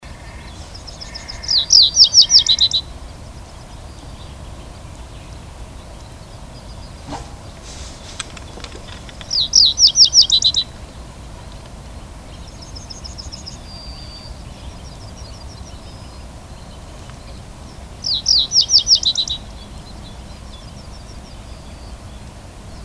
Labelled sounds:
Common Reed Bunting (Emberiza schoeniclus)
- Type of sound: song
- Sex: male
- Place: Prague, Hlavní město Praha, Prague, Czech Republic
- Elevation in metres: 240
- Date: 2014-04-15 10:30
- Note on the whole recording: Recorded on Olympus recorder with a home made parabola (satellite dish). No filtering or modifications made to original sound recording. Bird was singing in from top of dense reed bed at Slatina retension basin at the south east outskirts of Prague